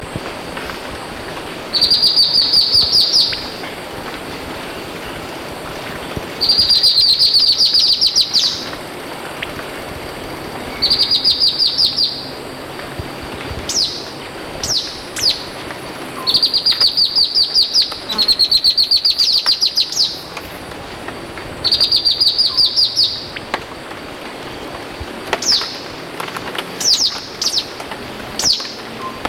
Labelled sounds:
Black-throated Antbird (Myrmophylax atrothorax)
- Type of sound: song
- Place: Villa Tunari, Cochabamba, Bolivia
- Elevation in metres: 300
- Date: 1994-12-28
- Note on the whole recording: ID certainty 100%. (Archiv. tape 25 side A track 17 seq. A)